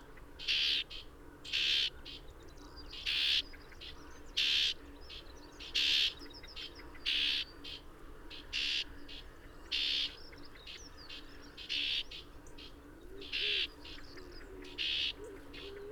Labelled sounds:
Common Whitethroat (Curruca communis)
- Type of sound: call